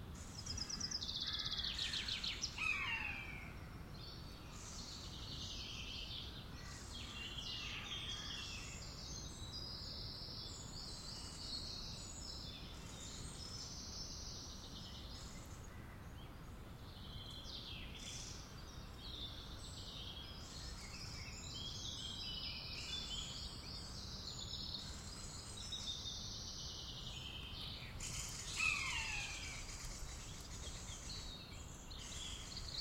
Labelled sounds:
Common Buzzard (Buteo buteo)
- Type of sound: call